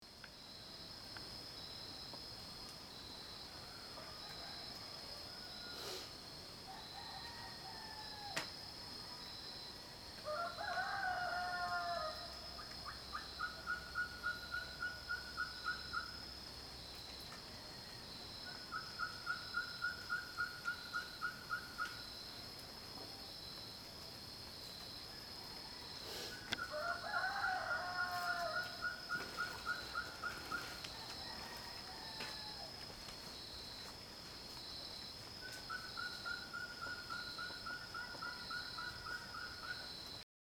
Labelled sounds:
Ferruginous Pygmy Owl (Glaucidium brasilianum)
- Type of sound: call
- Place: Finca Cachicamo, Santa Ines - Caripe area, Monagas, Venezuela
- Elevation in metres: 900
- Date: 2014-08-14 05:30
- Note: bird is calling from the primary forest in distance to the cabin of the farm